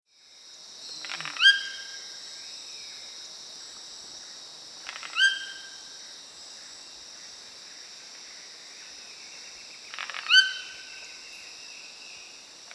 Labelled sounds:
White-throated Toucan (Ramphastos tucanus)
- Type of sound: call
- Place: Régina, montagne tortue, French Guiana
- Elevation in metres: 50
- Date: 2010-09-08